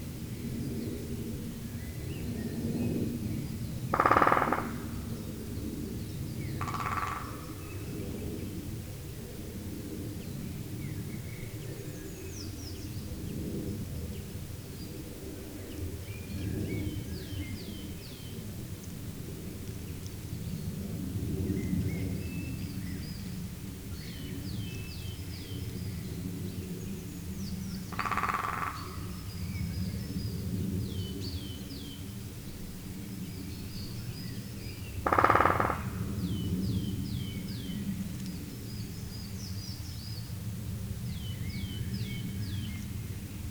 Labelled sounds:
Great Spotted Woodpecker (Dendrocopos major)
- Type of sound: drumming